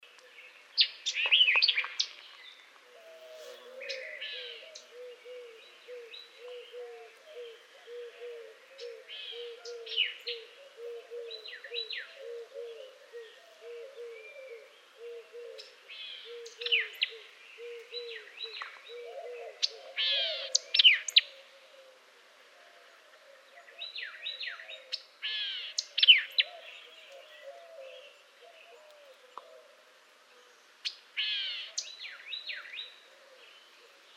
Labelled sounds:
White-eyed Vireo (Vireo griseus)
- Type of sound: song
- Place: Portal, Arizona, United States
- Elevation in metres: 1400
- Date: 2015-05-19 08:10
- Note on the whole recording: singing inside dense thicket, first of two recordings; vagrant at this location; one of possibly several in this area this month; recorded near the Portal Post Office; documents extralimital occurrence